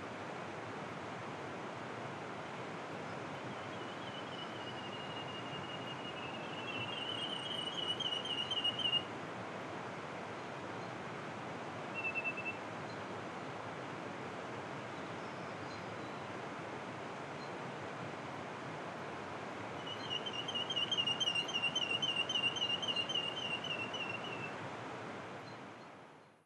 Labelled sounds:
Wandering Tattler (Tringa incana)
- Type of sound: call